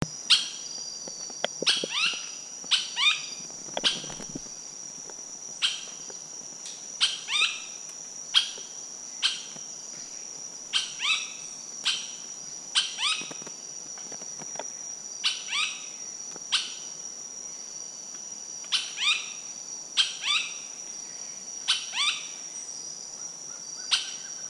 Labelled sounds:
Pernambuco Foliage-gleaner (Automolus lammi)
- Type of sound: call
- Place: Itanagra, Bahia, Brazil
- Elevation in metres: 50
- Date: 2014-03-26 06:00
- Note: FCF0769 - Fonoteca Casa da Floresta